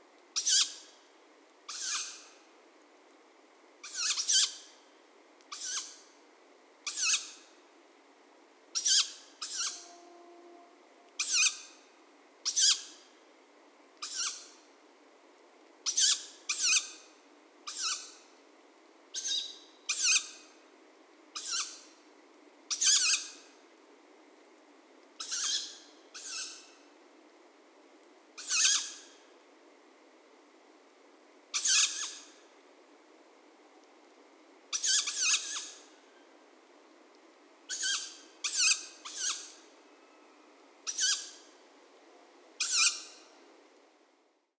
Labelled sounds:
Tawny Owl (Strix aluco)
- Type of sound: begging call